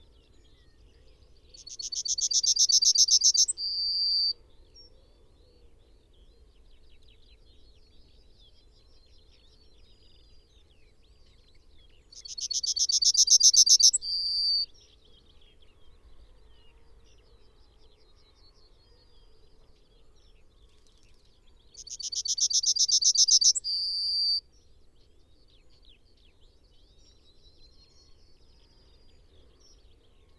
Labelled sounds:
Yellowhammer (Emberiza citrinella)
- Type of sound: song